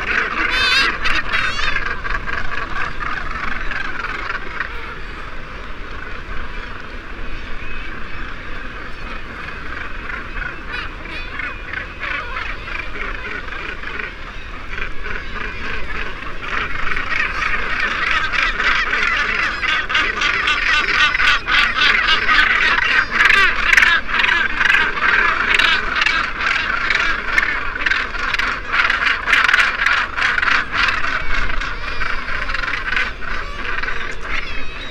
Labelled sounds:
Northern Gannet (Morus bassanus)